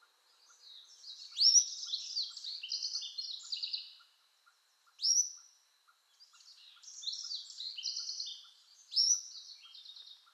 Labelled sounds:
Cordilleran Flycatcher (Empidonax occidentalis)
- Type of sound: call